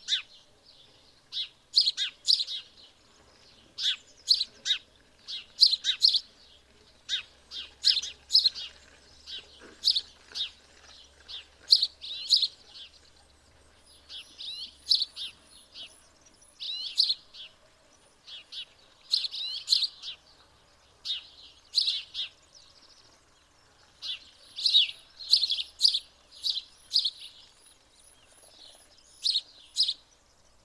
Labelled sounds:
House Sparrow (Passer domesticus)